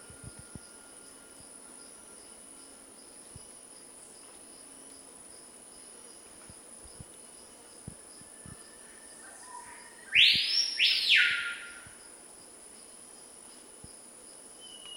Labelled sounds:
Brazilian Tinamou (Crypturellus strigulosus)
- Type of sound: song